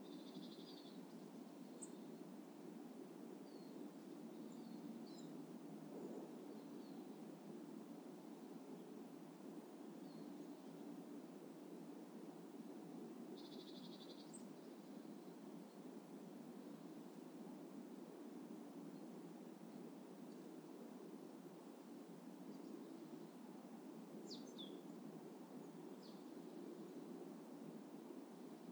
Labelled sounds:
Marsh Tit (Poecile palustris)
- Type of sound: call